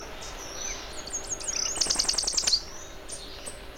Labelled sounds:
Tropical Parula (Setophaga pitiayumi)
- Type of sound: song
- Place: Morrocoy NP, Falcon 0 -, Venezuela
- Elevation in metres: 100
- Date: 1996-11-17 07:00